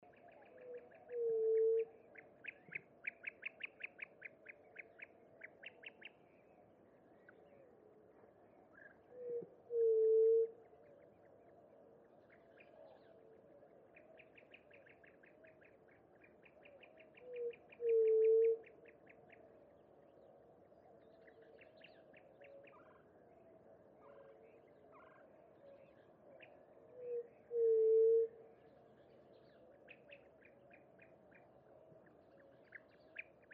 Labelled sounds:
White-tipped Dove (Leptotila verreauxi)
- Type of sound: song
- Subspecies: angelica
- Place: Presa Chiculi, Rio Yaqui, Sonora, Mexico
- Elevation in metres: 40
- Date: 2018-05-09 07:23